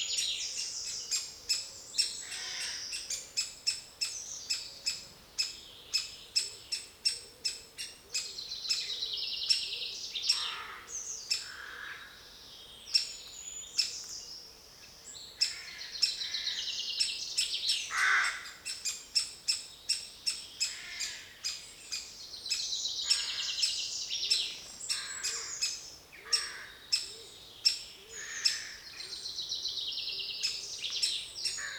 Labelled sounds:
Great Spotted Woodpecker (Dendrocopos major)